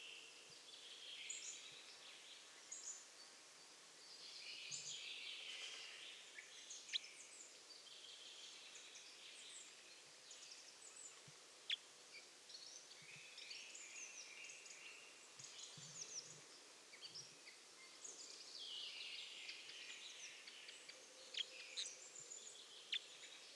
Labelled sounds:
Red Crossbill (Loxia curvirostra)